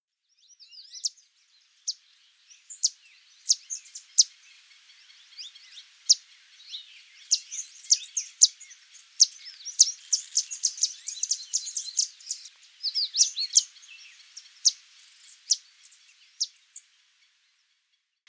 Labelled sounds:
American Yellow Warbler (Setophaga aestiva)
- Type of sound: call
- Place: Sint Michiel, Curaçao, Netherlands
- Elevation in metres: 10
- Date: 2019-05-20 09:35